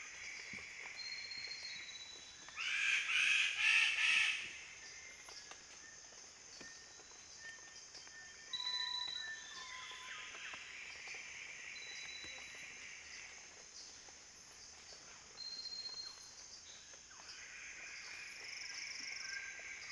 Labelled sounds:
Standardwing (Semioptera wallacii)
- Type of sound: song